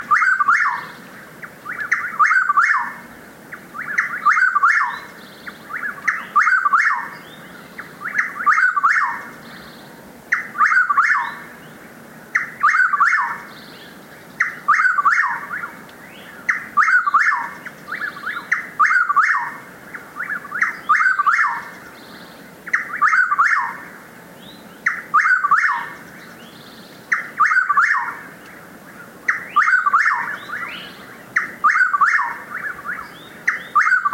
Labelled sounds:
Chuck-will's-widow (Antrostomus carolinensis)
- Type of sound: call
- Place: Taylor Creek Road, Orange County, Florida, United States
- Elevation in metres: 10
- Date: 2014-04-03 06:37
- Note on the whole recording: Habitat: open fields with scattered pine and saw palmetto. There are other background species that I haven't identified yet. Equipment: Olympus LS-10S equipped with a Sennheiser ME67 shotgun microphone. Modifications to the file: none